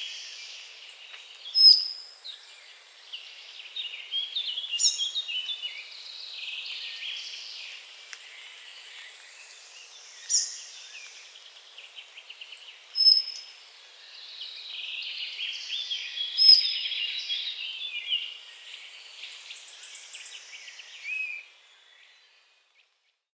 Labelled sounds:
Collared Flycatcher (Ficedula albicollis)